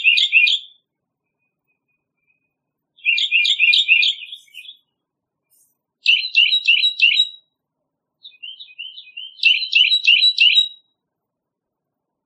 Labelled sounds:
Northern Mockingbird (Mimus polyglottos)
- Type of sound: call